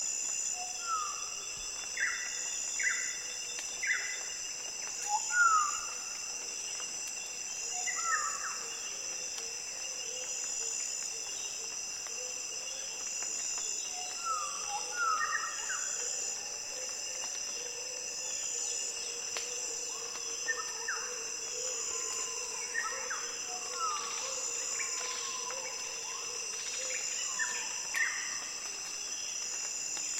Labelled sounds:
Western Oriole (Oriolus brachyrynchus)
- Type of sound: song
- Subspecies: brachyrynchus
- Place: Parc National de la Forêt de Taï, Ivory Coast
- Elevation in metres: 130
- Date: 2017-01-16 09:00